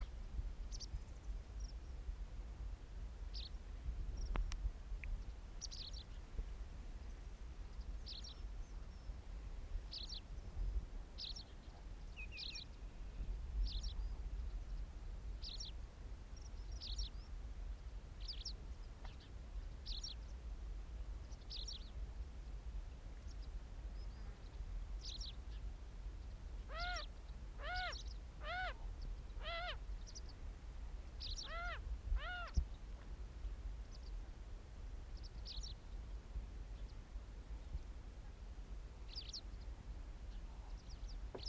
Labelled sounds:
White Wagtail (Motacilla alba)
- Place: Milas, Muğla, Turkey
- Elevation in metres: 10
- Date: 2022-10-14 11:00